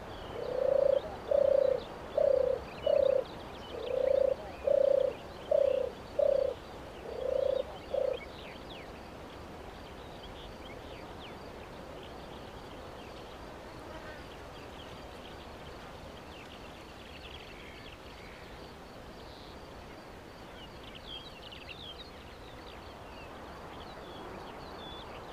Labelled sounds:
European Turtle Dove (Streptopelia turtur)
- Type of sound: song